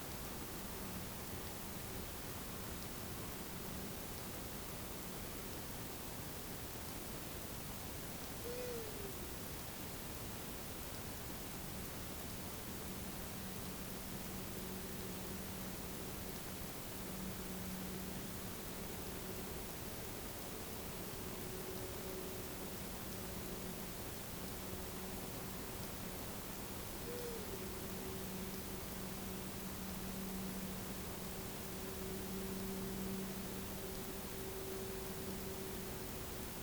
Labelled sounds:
Long-eared Owl (Asio otus)
- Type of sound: song